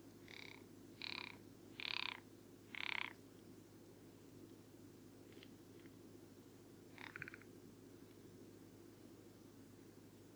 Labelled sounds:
Rock Ptarmigan (Lagopus muta)